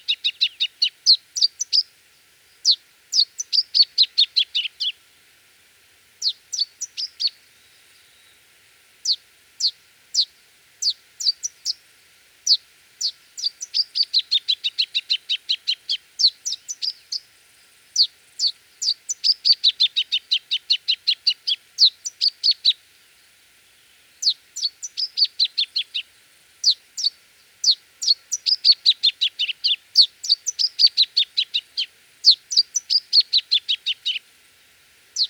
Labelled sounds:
Masked Yellowthroat (Geothlypis aequinoctialis)
- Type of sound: song